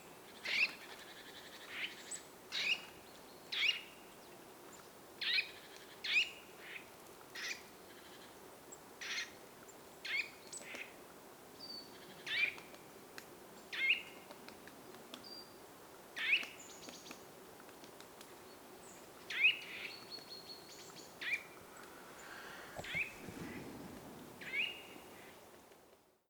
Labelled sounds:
Eurasian Nuthatch (Sitta europaea)